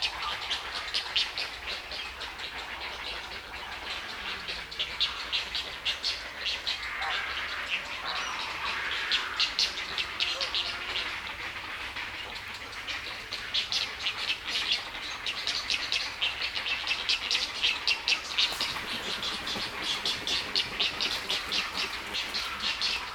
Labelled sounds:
Grey Heron (Ardea cinerea)